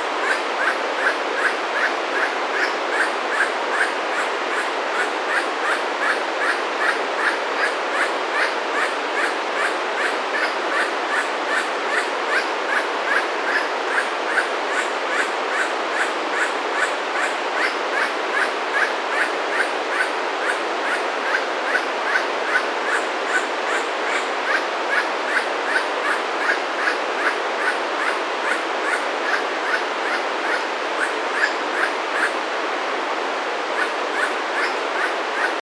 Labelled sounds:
Groove-billed Toucanet (Aulacorhynchus sulcatus)
- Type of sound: song